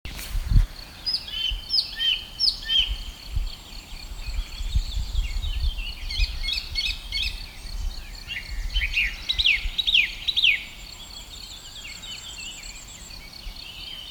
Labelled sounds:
Song Thrush (Turdus philomelos)
- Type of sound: song
- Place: Savigny-lès-Beaune, Côte-d'Or, Bourgogne Franche-Comté, France
- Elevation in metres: 260
- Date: 2017-06-11 10:30